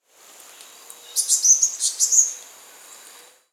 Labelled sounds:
Atherton Scrubwren (Sericornis keri)
- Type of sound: call
- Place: Mount Lewis National Park, Queensland, Australia
- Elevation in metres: 1100
- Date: 2017-01-19 07:30